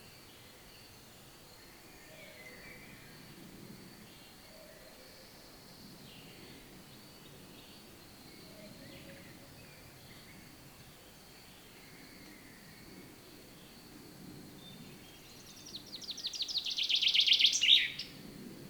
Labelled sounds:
Common Chaffinch (Fringilla coelebs)
- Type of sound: song